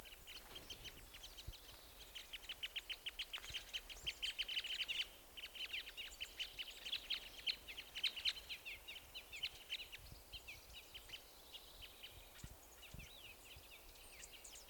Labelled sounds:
Cassia Crossbill (Loxia sinesciuris)
- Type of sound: call, flight call
- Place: Diamondfield Jack Campground, South Hills, Sawtooth National Forest, Cassia County, Idaho, United States
- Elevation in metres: 2100
- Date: 2020-06-29 07:00